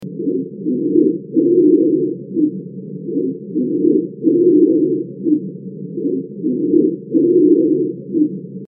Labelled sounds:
Trocaz Pigeon (Columba trocaz)
- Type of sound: song
- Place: Palheiro GArdens Tea House, Portugal
- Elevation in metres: 500
- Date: 2023-02-05 09:00